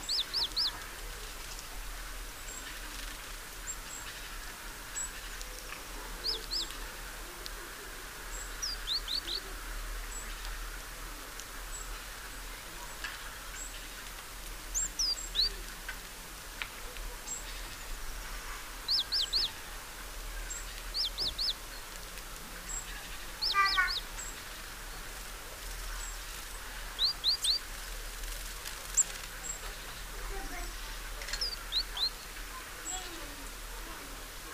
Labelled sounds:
Great Tit (Parus major)
- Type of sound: call